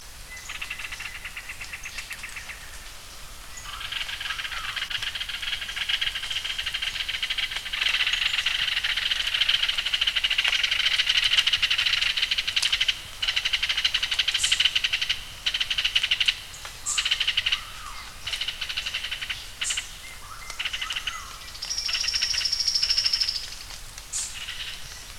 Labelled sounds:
Ringed Kingfisher (Megaceryle torquata)
- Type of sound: call
- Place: Intervales National Park, Sao Paulo, Brazil
- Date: 2004-08-07 07:00
- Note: ID certainty 100%. (Archiv. tape 332 side B track 6 seq. A)